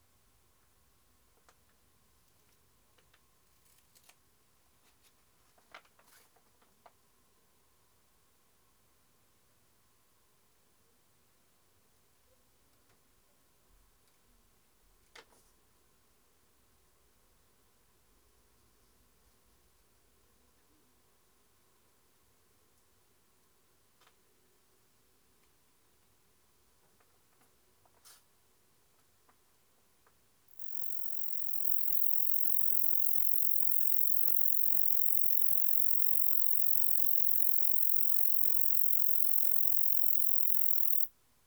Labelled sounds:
Roesel’s Bush-cricket (Roeseliana roeselii)
- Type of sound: calling song